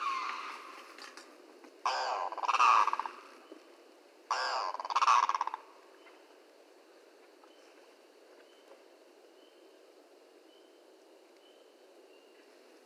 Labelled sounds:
Limpkin (Aramus guarauna)
- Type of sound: call